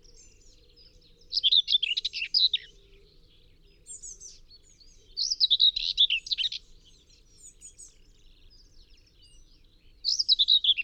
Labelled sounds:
Common Whitethroat (Curruca communis)
- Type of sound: song